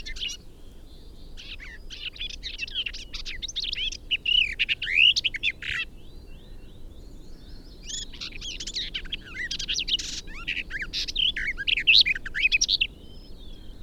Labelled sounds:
Garden Warbler (Sylvia borin)
- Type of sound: song